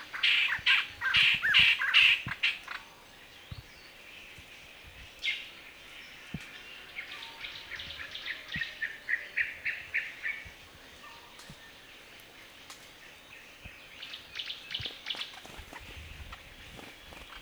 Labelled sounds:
Placid Greenbul (Phyllastrephus placidus)